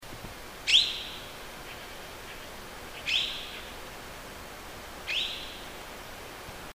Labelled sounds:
Grey-headed Parakeet (Psittacula finschii)
- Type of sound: flight call
- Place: West of Chauk along road to Mt Victoria, Myanmar
- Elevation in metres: 650
- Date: 2011-01-14 12:00